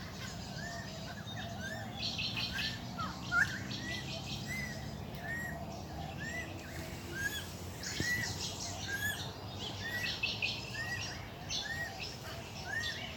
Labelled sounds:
Helmeted Friarbird (Philemon buceroides)
- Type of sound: begging call